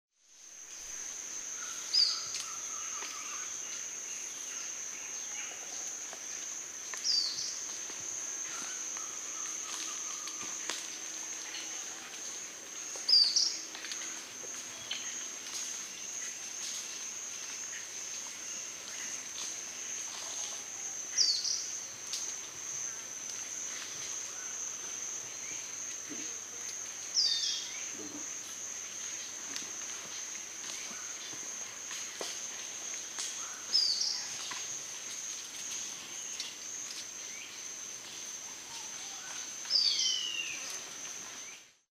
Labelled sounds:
Ruddy-tailed Flycatcher (Terenotriccus erythrurus)
- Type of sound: call
- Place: Matraca trail, Inirida, Guainia, Colombia
- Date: 2021-11-21 10:30